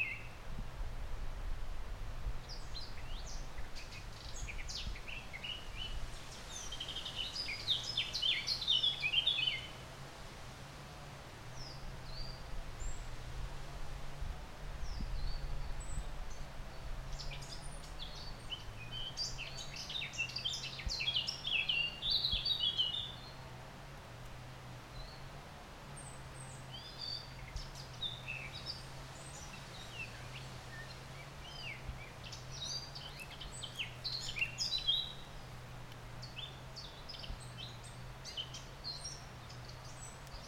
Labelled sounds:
Eurasian Blackcap (Sylvia atricapilla)
- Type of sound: song